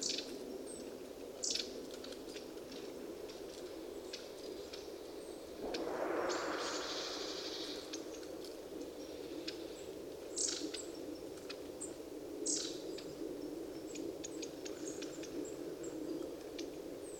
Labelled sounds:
Long-tailed Tit (Aegithalos caudatus)